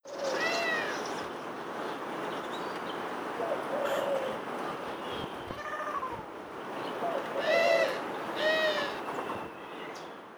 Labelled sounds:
Eurasian Collared Dove (Streptopelia decaocto)
- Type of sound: call
- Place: Parc forestier de Hann, Dakar, Senegal
- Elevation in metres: 10
- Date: 2019-05-30 09:00
- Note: Calling once at start and twice at end of recording; pair